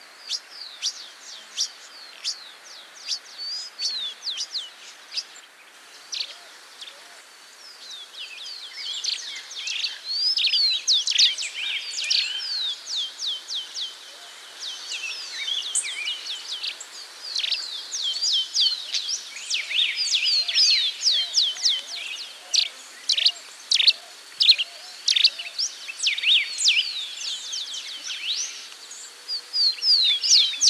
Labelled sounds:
Grey-crested Finch (Lophospingus griseocristatus)